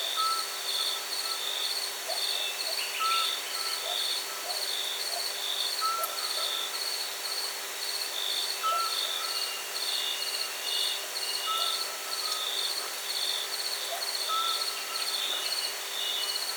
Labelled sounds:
Eurasian Scops Owl (Otus scops)
- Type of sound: song